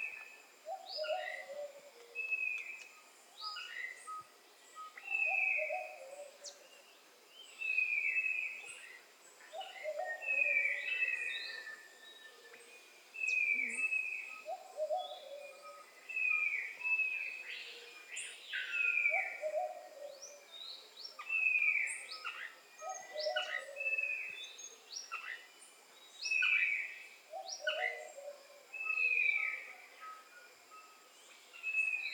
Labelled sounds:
Subtropical Pygmy Owl (Glaucidium parkeri)
- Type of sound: song